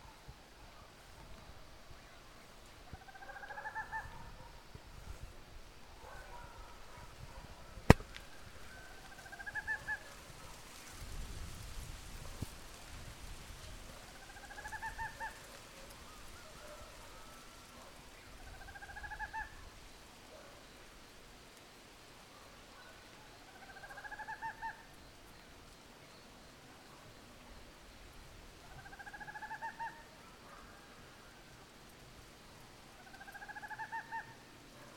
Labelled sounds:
Tropical Screech Owl (Megascops choliba)
- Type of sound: song